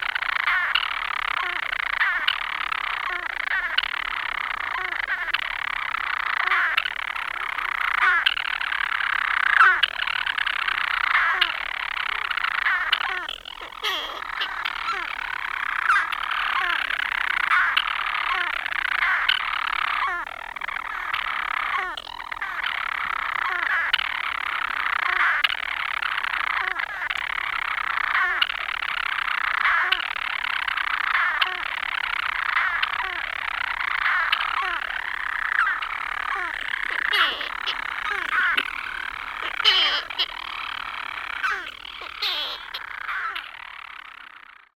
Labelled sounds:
European Storm Petrel (Hydrobates pelagicus)